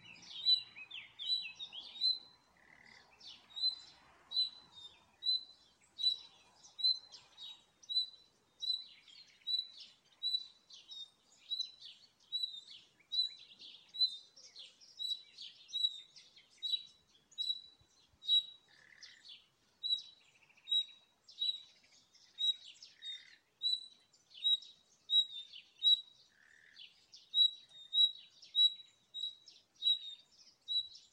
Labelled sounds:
Common Nightingale (Luscinia megarhynchos)